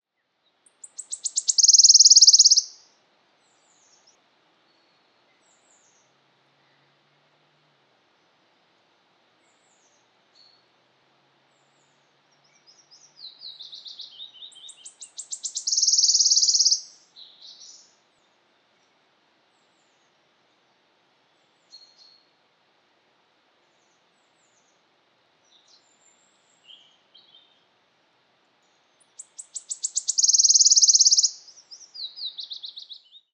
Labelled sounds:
Wood Warbler (Phylloscopus sibilatrix)
- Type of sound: song
- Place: Baggböle, Umeå, Västerbottens län, Sweden
- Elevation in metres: 10
- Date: 2023-05-11 12:00